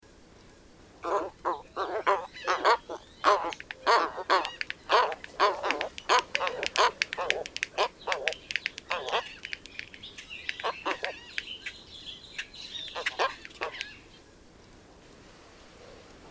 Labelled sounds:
Reddish Egret (Egretta rufescens)
- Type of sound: display
- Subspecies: rufescens
- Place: Green Island, Laguna Madre, Cameron Co., Texas, United States
- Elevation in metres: 2
- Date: 2013-04-17 10:00
- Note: natural vocalizations; calls and bill clattering during 'twig passing display' as one dark phase bird flew into a nest carrying a stick and passing it to another dark phase bird. These individuals were part of a large colony (one of the largest in the US) on a small island filled with dense mesquite growth